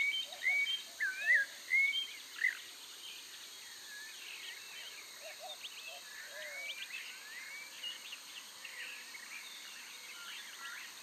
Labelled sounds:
Clay-colored Thrush (Turdus grayi)
- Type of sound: song